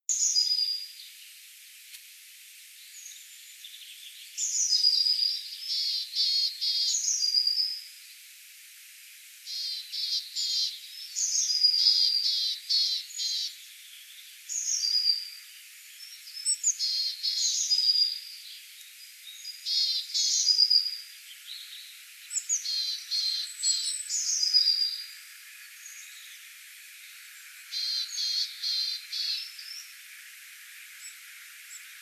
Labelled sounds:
Eurasian Blue Tit (Cyanistes caeruleus)
- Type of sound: song
- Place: Augsburg - Siebentischwald, Germany
- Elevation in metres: 500
- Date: 2012-03-01
- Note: at a little open area in mixed forest -- my recorder was placed infront of some bushes ...likely: 'sound was trapped'